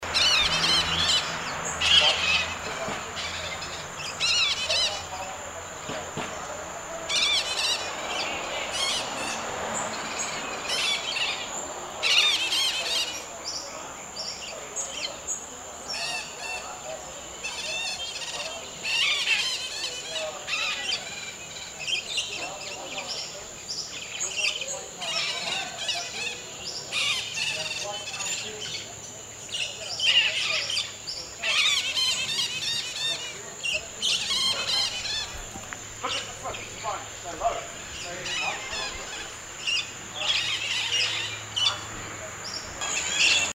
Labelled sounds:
White-crowned Parrot (Pionus senilis)
- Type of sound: call
- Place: La Tirimbina Lodge, Costa Rica
- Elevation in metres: 150
- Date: 2012-07-10